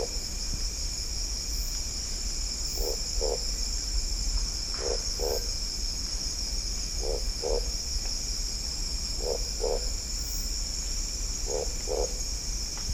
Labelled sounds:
Australian Boobook (Ninox boobook)
- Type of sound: song